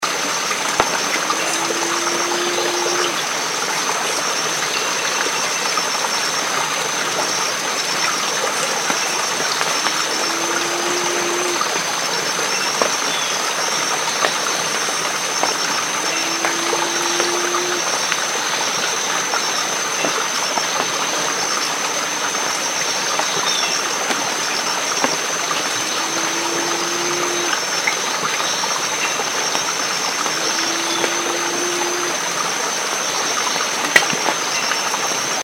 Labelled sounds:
Banded Ground Cuckoo (Neomorphus radiolosus)
- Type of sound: song
- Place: Reserva Mangaloma, Pichincha, Ecuador
- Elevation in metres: 880
- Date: 2006-12-22 16:51
- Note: At a big antswarm. I did not see it until the following morning. This recording was made after playback, and the bird seemed to be responding